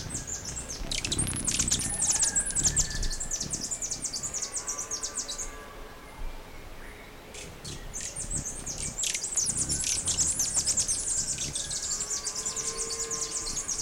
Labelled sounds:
Tyrian Metaltail (Metallura tyrianthina)